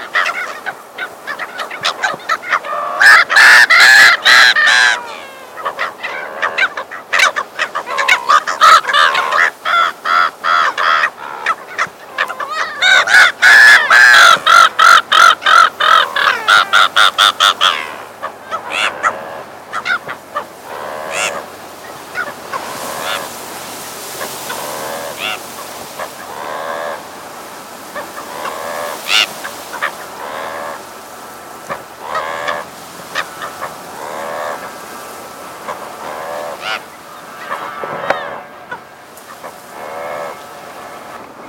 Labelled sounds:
Slender-billed Gull (Chroicocephalus genei)
- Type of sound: call